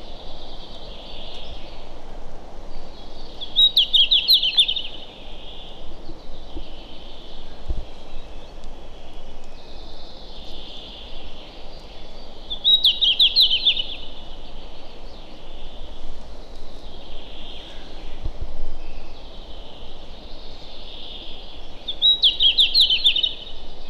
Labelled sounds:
Red-flanked Bluetail (Tarsiger cyanurus)
- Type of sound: song